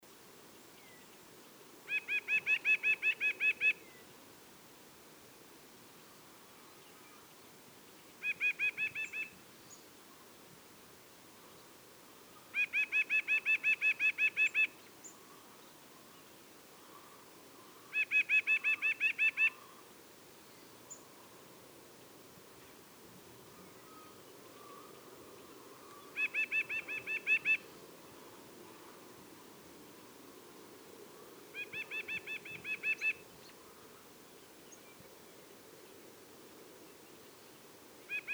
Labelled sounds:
White-breasted Nuthatch (Sitta carolinensis)
- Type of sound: song
- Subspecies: tenuissima
- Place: Dechambeau Creek, NW Mono Basin, Mono County, California, United States
- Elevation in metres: 2100
- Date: 2015-03-13 08:00
- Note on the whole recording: Very little editing, slightly increased volume. Recording from a pair that showed up in our yard, one (presumably male) singing this repeatedly, usually from atop o relatively prominent perch. Pair investigating cavities. Other recordings from this bird & its mate to follow -- calls. From a region where sub-species boundaries are still being investigated, though Mono birds seem to all be tenuissima (?)